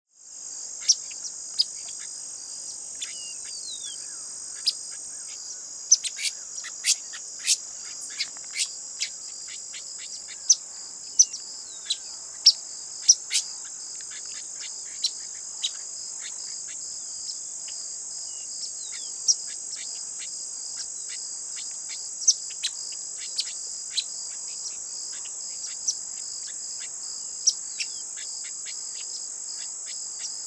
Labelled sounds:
Swamp Sparrow (Melospiza georgiana)
- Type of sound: call
- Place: T. M. Goodwin Waterfowl Management Area, Brevard County, Florida, United States
- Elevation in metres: 10
- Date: 2016-11-24 08:24